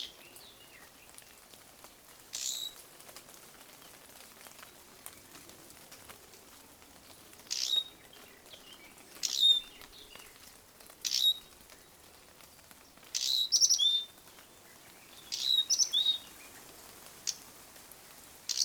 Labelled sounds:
Blyth's Reed Warbler (Acrocephalus dumetorum)
- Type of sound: alarm call